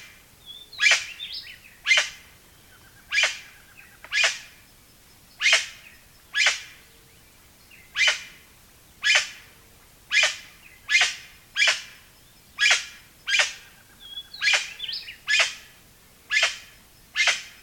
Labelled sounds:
Colombian Chachalaca (Ortalis columbiana)
- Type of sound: call